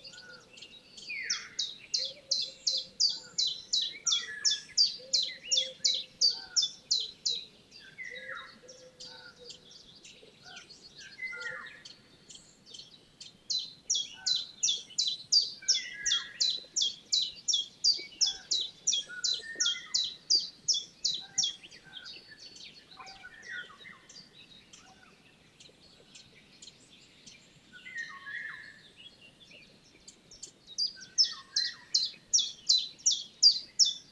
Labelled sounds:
Common Chiffchaff (Phylloscopus collybita)
- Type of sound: song